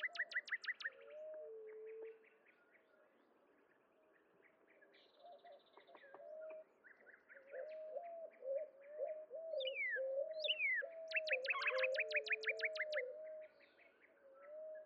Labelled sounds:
Common Ground Dove (Columbina passerina)
- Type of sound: song